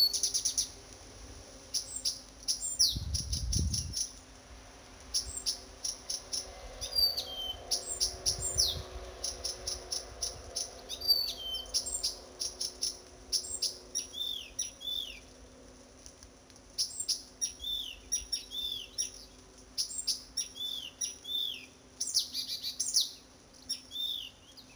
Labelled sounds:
Blyth's Reed Warbler (Acrocephalus dumetorum)
- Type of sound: song